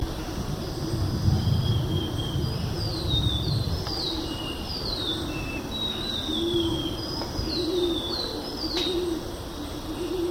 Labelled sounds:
Yellow-bellied Gerygone (Gerygone chrysogaster)
- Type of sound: song
- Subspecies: chrysogaster
- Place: Waropen Atas, Papua, Indonesia
- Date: 2007-05-01 16:56